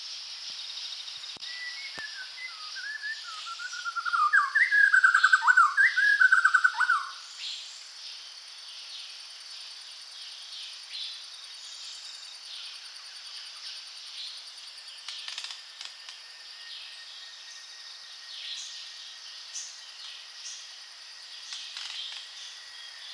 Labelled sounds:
White-crowned Shama (Copsychus stricklandii)
- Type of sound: alarm call, song
- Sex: male
- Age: adult
- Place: Keningau District (near Tambunan), Bahagian Pedalaman, Sabah, Malaysia
- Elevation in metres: 1200
- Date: 2022-09-16 08:30